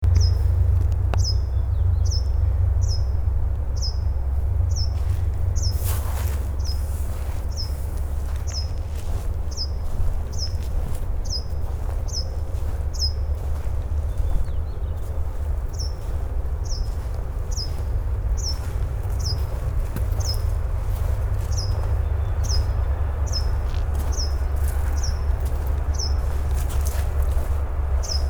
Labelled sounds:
Brambling (Fringilla montifringilla)
- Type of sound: call
- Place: Noyabrsk, Gorod Noyabr'sk, Yamalo-Nenetskiy, Russian Federation
- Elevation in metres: 120
- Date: 2018-05-28 05:30